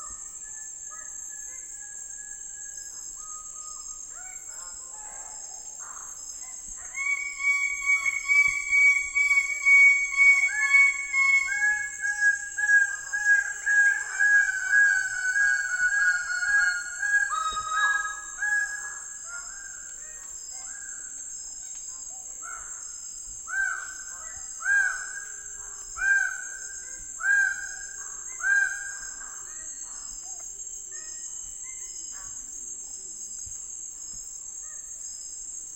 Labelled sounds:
Greater Bird-of-paradise (Paradisaea apoda)
- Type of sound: call